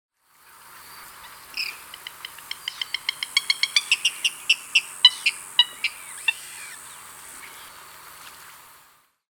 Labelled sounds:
Purple Gallinule (Porphyrio martinica)
- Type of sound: call
- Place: Green Cay Wetlands, Boynton Beach, Florida, United States
- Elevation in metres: 10
- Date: 2014-07-11 11:27